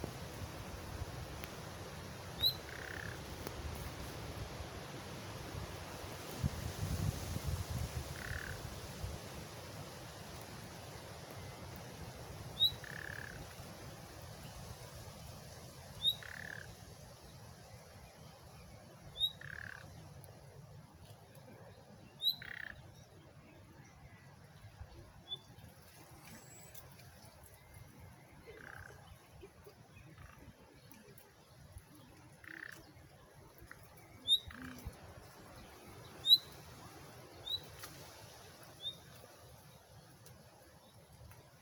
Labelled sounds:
Common Nightingale (Luscinia megarhynchos)
- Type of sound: song